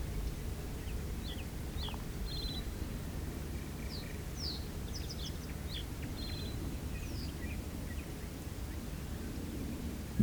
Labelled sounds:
Common Reed Bunting (Emberiza schoeniclus)
- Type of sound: song